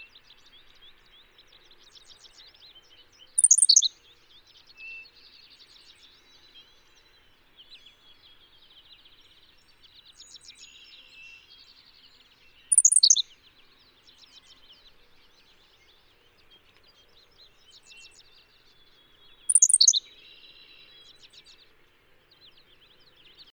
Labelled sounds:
Henslow's Sparrow (Centronyx henslowii)
- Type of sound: song